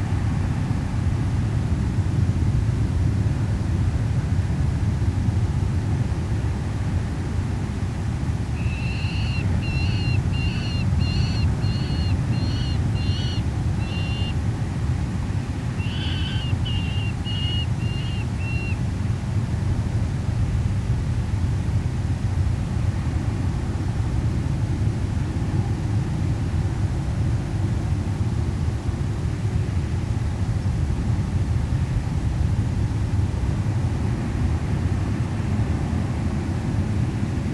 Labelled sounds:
Peregrine Falcon (Falco peregrinus)
- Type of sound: flight call